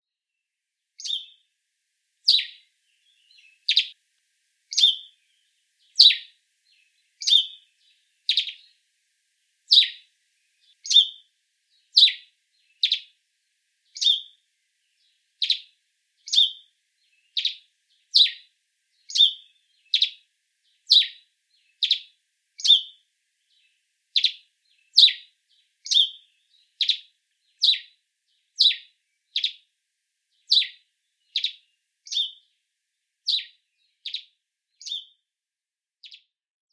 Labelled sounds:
Cape Sparrow (Passer melanurus)
- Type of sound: song
- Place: City of Matlosana (near Klerksdorp), Southern DC, North West, South Africa
- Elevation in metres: 1300
- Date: 2020-08-29 05:00